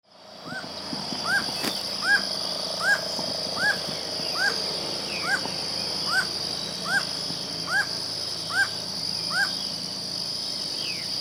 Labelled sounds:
Chestnut-tipped Toucanet (Aulacorhynchus derbianus)
- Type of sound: call
- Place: Zumba, Zamora Chinchipe, Ecuador
- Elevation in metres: 1800
- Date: 2016-02-16 07:00